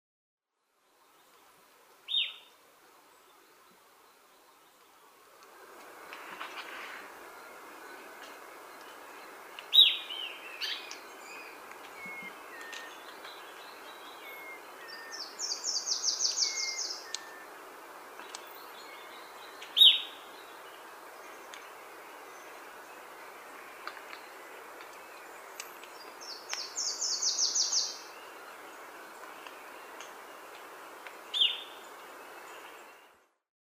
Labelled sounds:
Pale-edged Flycatcher (Myiarchus cephalotes)
- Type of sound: call
- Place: Reserva Forestal el Palmar - Casa, Corregimiento de Juntas, Ibagué, Tolima, Colombia
- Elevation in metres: 2100
- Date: 2017-06-14 12:08